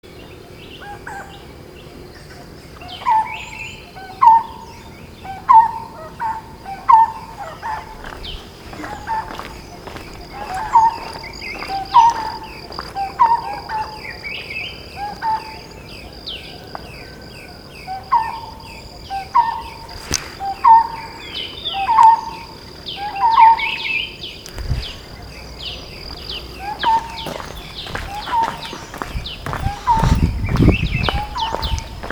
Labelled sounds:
Lineated Barbet (Psilopogon lineatus)
- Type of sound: song
- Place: Lăk, Đắk Lắk, Vietnam
- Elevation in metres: 500
- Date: 2015-12-27 09:00